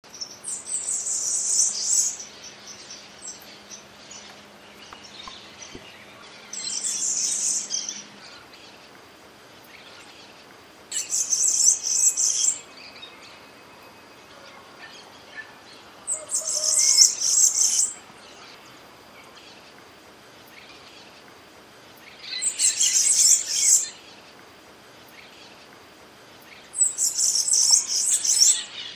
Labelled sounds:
Bananaquit (Coereba flaveola)
- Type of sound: song
- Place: Santa Rita do Novo Destino, Goiás, Chácara Jayrson, Brazil
- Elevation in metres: 500
- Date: 2018-09-23 12:22